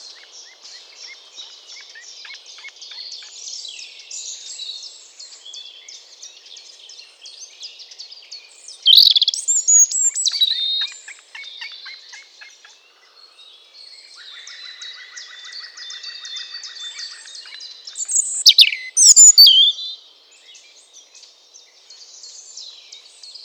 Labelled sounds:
European Green Woodpecker (Picus viridis)
- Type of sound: alarm call, excitement calls, flight call
- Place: Ville-d'Avray, Hauts-de-Seine, Île-de-France, France
- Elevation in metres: 120
- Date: 2020-04-04 07:00